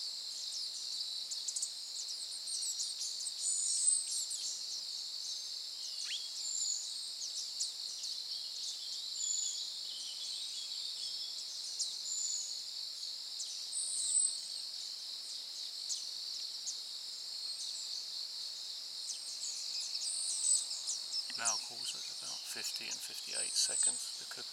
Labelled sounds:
Long-tailed Bush Warbler (Locustella caudata)
- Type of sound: song